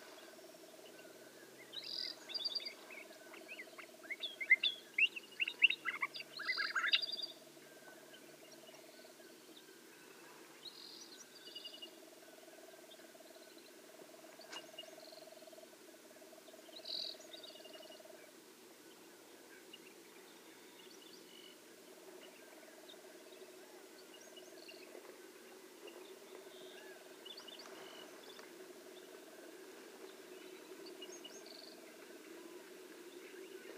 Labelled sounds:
Lesser Nighthawk (Chordeiles acutipennis)
- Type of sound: song